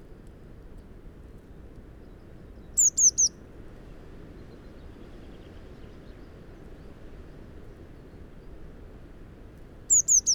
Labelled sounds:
Eurasian Blue Tit (Cyanistes caeruleus)
- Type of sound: call